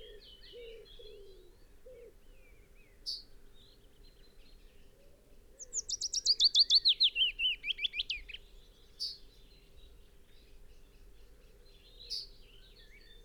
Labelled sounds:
Willow Warbler (Phylloscopus trochilus)
- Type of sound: song